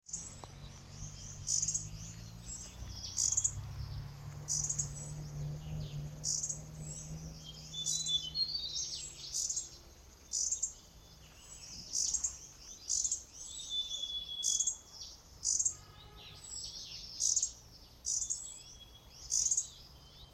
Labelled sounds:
Chestnut-crowned Warbler (Phylloscopus castaniceps)
- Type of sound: call
- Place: Kolbong Forest, Darjeeling, West Bengal, India
- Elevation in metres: 2200
- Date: 2016-05-24 08:30